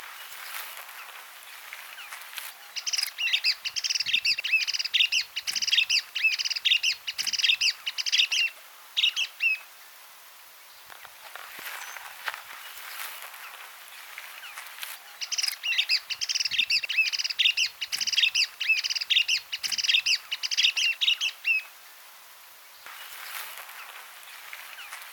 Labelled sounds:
Lesser Wagtail-Tyrant (Stigmatura napensis)
- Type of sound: call, song
- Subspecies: bahiae
- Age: adult
- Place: Serra do Camin, Petrolina, Pernambuco, Brazil
- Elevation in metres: 460
- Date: 2022-03-21 09:00